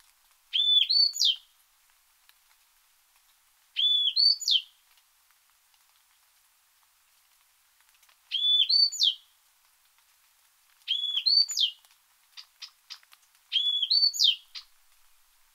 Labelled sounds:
Blyth's Reed Warbler (Acrocephalus dumetorum)